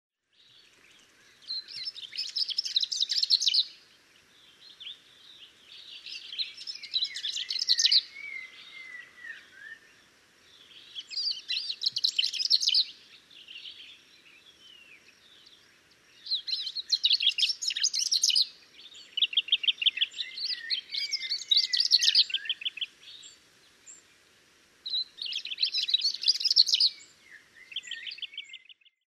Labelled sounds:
Cape Grassbird (Sphenoeacus afer)
- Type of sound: song
- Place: Kurisa Moya, Tzaneen, Limpopo, South Africa
- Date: 2013-02-05 16:00